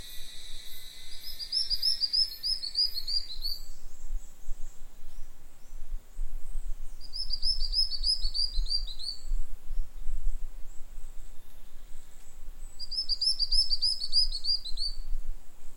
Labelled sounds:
White-bibbed Antbird (Myrmoderus loricatus)
- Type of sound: song
- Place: PETP Jacarandá, Teresópolis, State of Rio de Janeiro, Brazil
- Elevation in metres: 1100
- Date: 2016-01-04 11:30
- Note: Montane forest. Dominguinhos trail